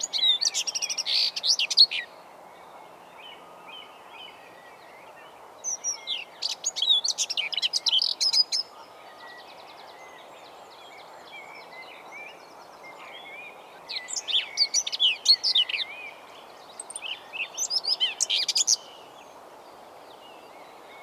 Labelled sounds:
Common Whitethroat (Curruca communis)